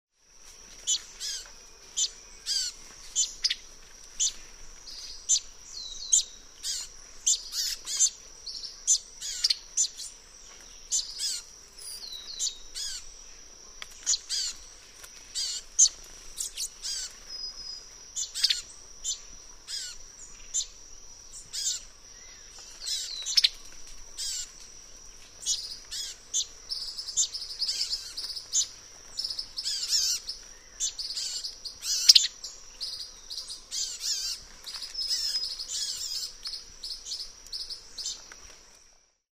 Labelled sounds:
Red-legged Honeycreeper (Cyanerpes cyaneus)
- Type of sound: call
- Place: RNP Los Tarrales, Suchitepéquez, Guatemala
- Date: 2024-02-11 08:00